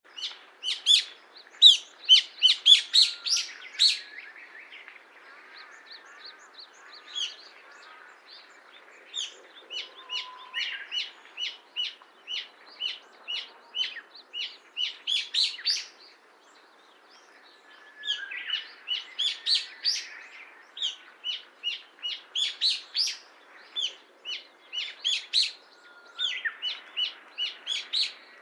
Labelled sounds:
Brown-eared Bulbul (Hypsipetes amaurotis)
- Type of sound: call, song
- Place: Seogwipo, Jeju-do, South Korea
- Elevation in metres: 160
- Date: 2017-04-09 08:00